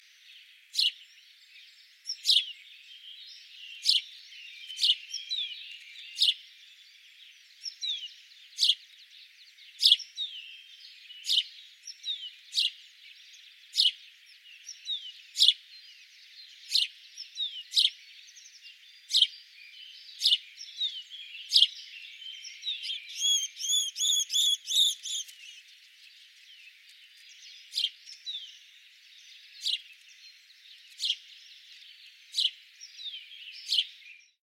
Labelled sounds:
House Sparrow (Passer domesticus)
- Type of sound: call
- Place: Bern BE, Switzerland
- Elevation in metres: 550
- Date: 2014-04-10 08:00